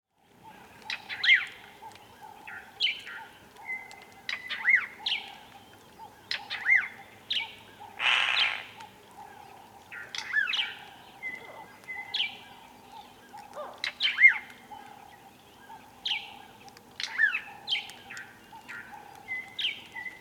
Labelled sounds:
Black-backed Puffback (Dryoscopus cubla)
- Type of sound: song
- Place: Northern Tuli Game Reserve, Botswana
- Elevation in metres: 550
- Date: 2023-09-09 07:30